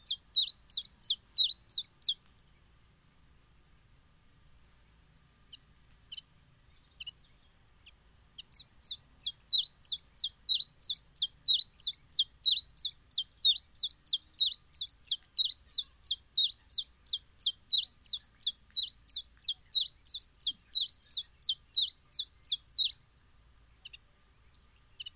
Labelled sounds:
Common Chiffchaff (Phylloscopus collybita)
- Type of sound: song